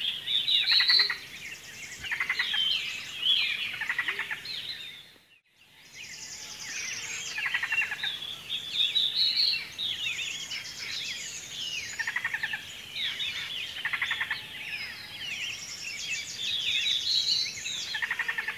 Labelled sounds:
Henna-hooded Foliage-gleaner (Clibanornis erythrocephalus)
- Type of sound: song